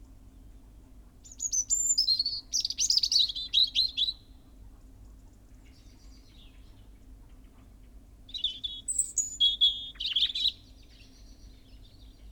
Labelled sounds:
European Robin (Erithacus rubecula)
- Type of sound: song